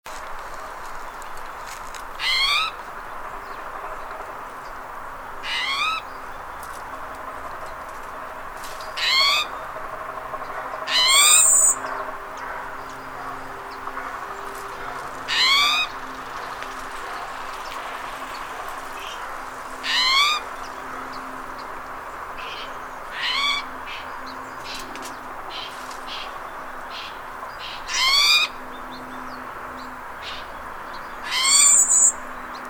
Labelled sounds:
Spotted Towhee (Pipilo maculatus)
- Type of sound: 2 adults in close proximity Recorded on a Marantz PMD661 recorder using a Sennheiser ME66 microphone. playback-used:no